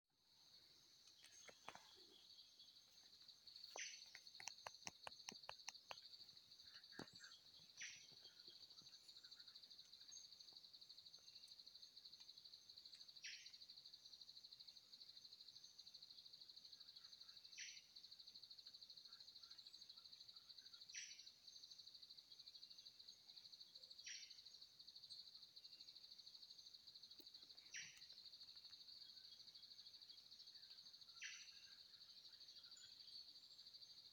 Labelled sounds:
Common Square-tailed Drongo (Dicrurus ludwigii)
- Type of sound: call
- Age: adult
- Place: Amani nature reserve, East Usambara, Tanga, Tanzania
- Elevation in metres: 900
- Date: 2021-04-02
- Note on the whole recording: recorded by Kennedy Elly